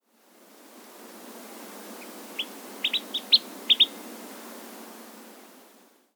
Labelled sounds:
Pygmy Nuthatch (Sitta pygmaea)
- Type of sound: call, subsong
- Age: adult
- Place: Cambria, San Luis Obispo County, California, United States
- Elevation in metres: 70
- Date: 2020-11-01 15:28
- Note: Single bird, not seen, relatively low in Monterey Pine along path. (iXY Röde cardioid stereo mic, iphone 5s, Röde Rec app)